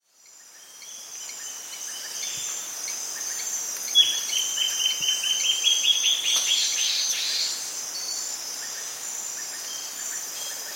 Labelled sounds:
Guianan Warbling Antbird (Hypocnemis cantator)
- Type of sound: call, song
- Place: Roura, Crique Saint-Georges, French Guiana
- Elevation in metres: 10
- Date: 2019-10-24 08:30